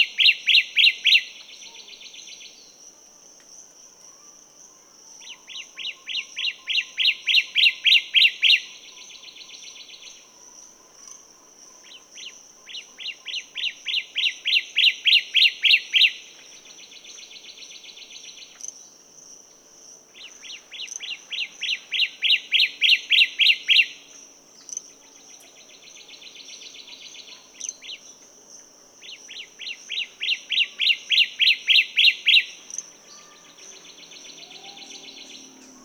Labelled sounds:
Evergreen Forest Warbler (Bradypterus lopezi)
- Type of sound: song